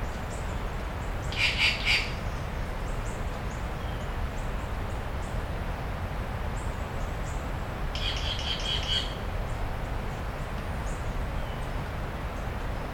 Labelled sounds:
Inca Jay (Cyanocorax yncas)